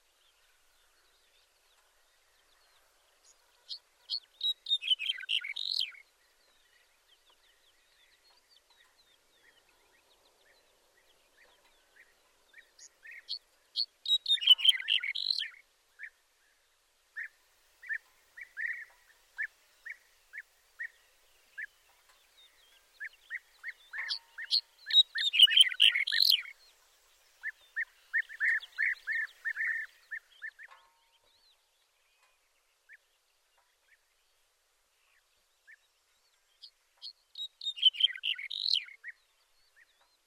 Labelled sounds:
Black-headed Bunting (Emberiza melanocephala)
- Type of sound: song